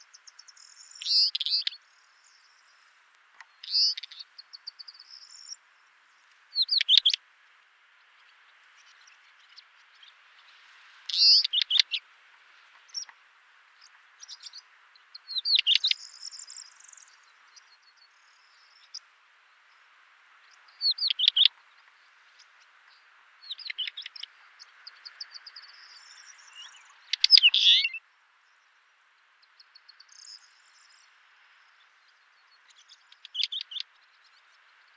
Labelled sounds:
Northern Wheatear (Oenanthe oenanthe)
- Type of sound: song
- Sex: male
- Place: Comuna Sarichioi, Județul Tulcea, Romania
- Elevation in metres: 50
- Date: 2014-05-05 17:00